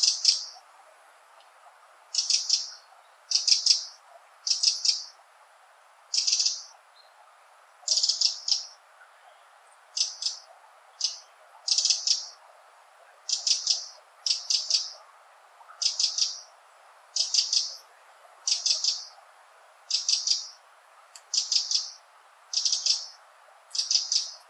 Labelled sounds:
Eurasian Wren (Troglodytes troglodytes)
- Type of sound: call